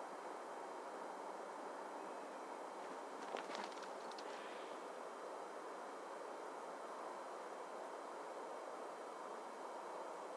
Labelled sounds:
Eurasian Jay (Garrulus glandarius)
- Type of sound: call